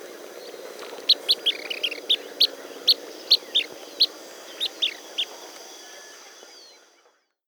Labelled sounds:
Collared Plover (Charadrius collaris)
- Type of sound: flight call
- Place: Reserva Natural Palmarí, Rio Javarí, AM, Brazil
- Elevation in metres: 80
- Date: 2018-10-24 15:30